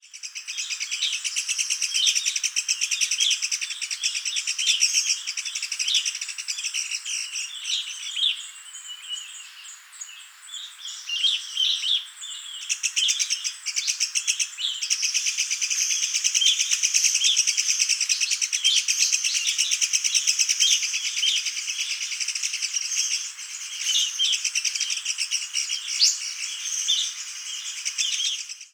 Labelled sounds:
Black-headed Sibia (Heterophasia desgodinsi)
- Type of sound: call
- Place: Gaoligongshan National Nature Reserve, China
- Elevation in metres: 1800
- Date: 2017-12-24 09:00